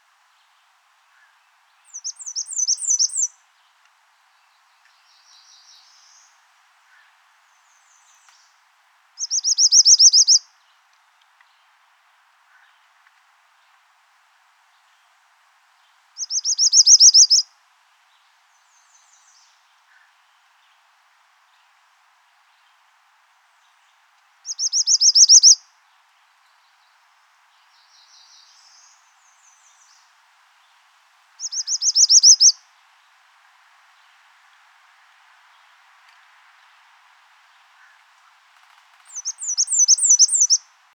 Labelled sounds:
American Redstart (Setophaga ruticilla)
- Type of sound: song